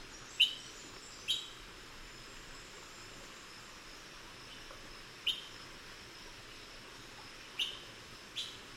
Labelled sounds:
Comoros Thrush (Turdus bewsheri)
- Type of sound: call
- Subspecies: moheliensis
- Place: Miringoni, Fomboni, Mwali, Comoros
- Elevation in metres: 220
- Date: 2017-10-13 08:00